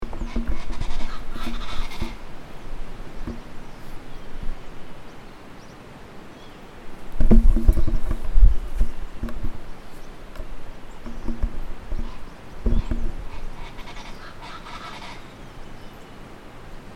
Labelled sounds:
Colombian Chachalaca (Ortalis columbiana)
- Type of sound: song
- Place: Liborina, Antioquia, Colombia
- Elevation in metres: 460
- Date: 2017-07-21 07:30
- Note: Flock from aprox 5 individuals, (at least one juvenile), near the Cauca river at forest edge in canopy near a military macaw colony. Recording distance was probably 40-50 meters